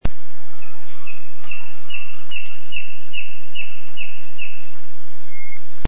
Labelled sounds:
Bamboo Antshrike (Cymbilaimus sanctaemariae)
- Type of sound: song
- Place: Explorer's Inn, Tambopata, Peru